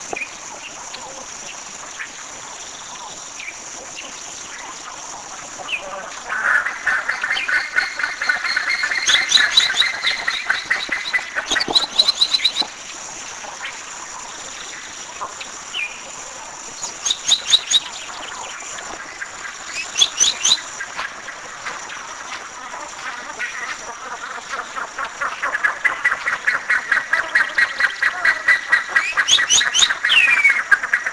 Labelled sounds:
Carib Grackle (Quiscalus lugubris)
- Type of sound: song
- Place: Llanos - Hato El Cedral, Venezuela
- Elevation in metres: 50